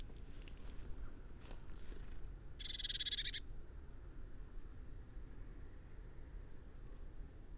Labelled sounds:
Eurasian Blue Tit (Cyanistes caeruleus)
- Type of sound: call
- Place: Ryedale District (near Helperthorpe), North Yorkshire, England, United Kingdom
- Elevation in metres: 80
- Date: 2017-01-07 08:26
- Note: Blue tit call ... not filtered ... parabolic ... background noise ... bird foraging